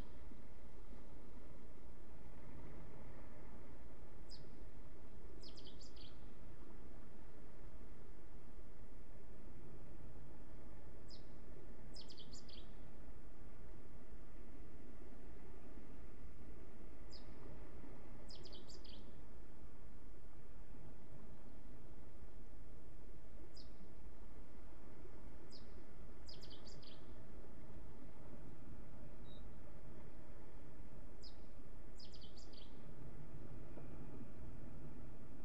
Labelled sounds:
Cetti's Warbler (Cettia cetti)
- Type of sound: song